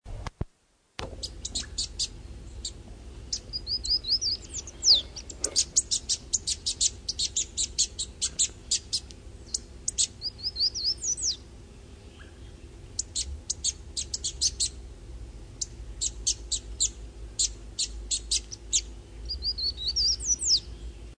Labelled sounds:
Golden-crowned Warbler (Basileuterus culicivorus)
- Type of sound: call, song
- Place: Parque Nacional El Pamar, Colón, Entre Ríos, Argentina
- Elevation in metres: 30
- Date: 1984-08-19 10:00